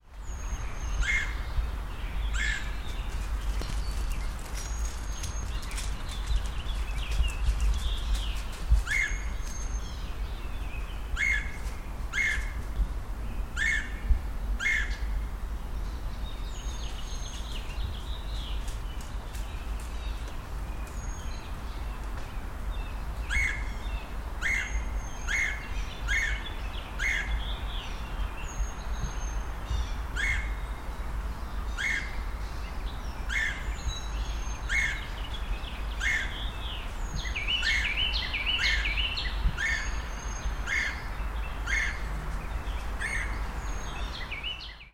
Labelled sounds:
Red-headed Woodpecker (Melanerpes erythrocephalus)
- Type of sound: call
- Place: Lacey Township, Ocean County, New Jersey, United States
- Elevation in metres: 10
- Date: 2019-05-14 09:00
- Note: Small town residential neighborhood, vegetation dominated by oaks